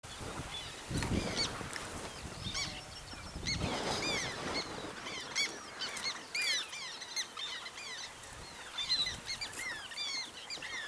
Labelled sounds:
Black Tern (Chlidonias niger)
- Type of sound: alarm call, flight call
- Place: Soldybaevo, Kozlovskiy Rayon, Chuvashia Republic, Russian Federation
- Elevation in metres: 50
- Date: 2023-06-09 09:30